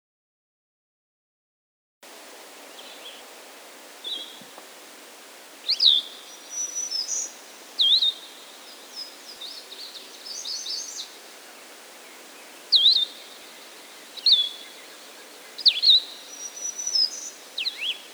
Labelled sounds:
Blue-headed Vireo (Vireo solitarius)
- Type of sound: song
- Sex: male
- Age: adult
- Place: Mina (near Clymer), Chautauqua County, New York, United States
- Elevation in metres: 440
- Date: 2003-05-04 07:00
- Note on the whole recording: Mixed deciduous forest Normalized to -3Db, High pass Filter used @ 250 hZ. Background Species: Northern Waterthrush, Magnolia Warbler